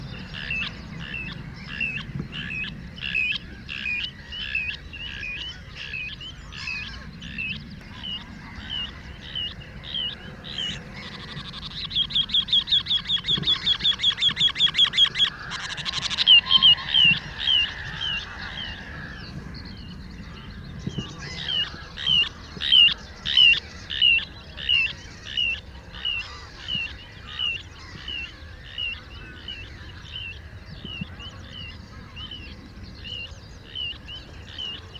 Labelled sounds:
Little Ringed Plover (Charadrius dubius)
- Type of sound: flight call
- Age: adult
- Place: Haastrecht, Krimpenerwaard, Zuid-Holland, Netherlands
- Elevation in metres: 0
- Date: 2021-05-13 7:00
- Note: Given during flight over territory